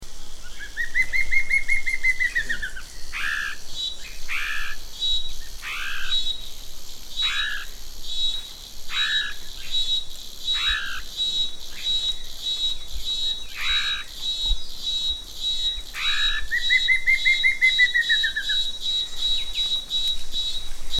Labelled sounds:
Spot-breasted Antvireo (Dysithamnus stictothorax)
- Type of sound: call, song
- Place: 4x4 Trail, Reserva Ecológica de Guapiaçu, RJ, Brazil
- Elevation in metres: 190
- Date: 2014-09-09 07:45